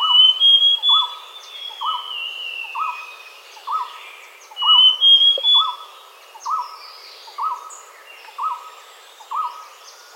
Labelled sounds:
Large Niltava (Niltava grandis)
- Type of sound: song